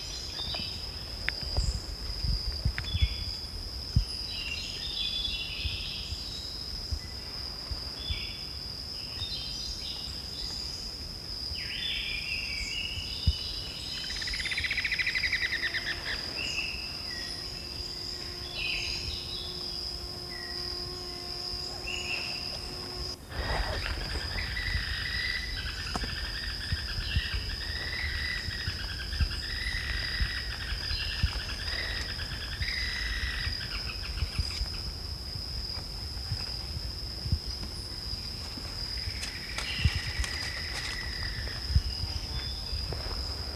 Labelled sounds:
Plain-brown Woodcreeper (Dendrocincla fuliginosa)
- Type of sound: song